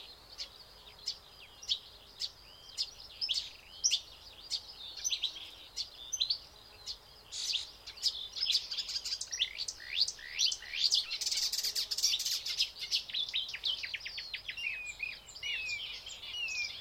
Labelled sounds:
Marsh Warbler (Acrocephalus palustris)
- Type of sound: song